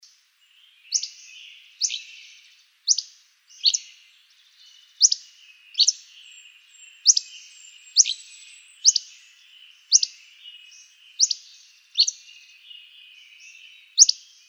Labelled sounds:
Hammond's Flycatcher (Empidonax hammondii)
- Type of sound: dawn song
- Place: Yard Creek Provincial Park, W of Revelstoke, British Columbia, Canada
- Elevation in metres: 400
- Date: 2014-06-29 04:18
- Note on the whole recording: Individual No 1, 2nd recording of it